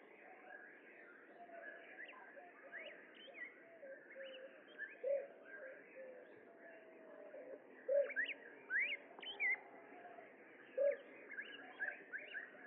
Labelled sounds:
Russet-crowned Motmot (Momotus mexicanus)
- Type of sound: call